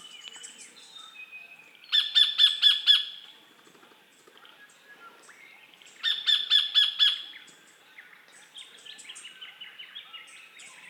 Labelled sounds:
Sacred Kingfisher (Todiramphus sanctus)
- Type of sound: song